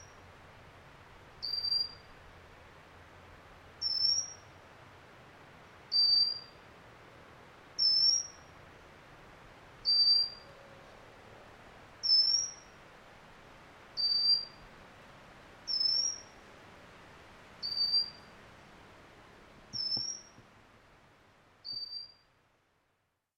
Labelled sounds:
Pygmy Cupwing (Pnoepyga pusilla)
- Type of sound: song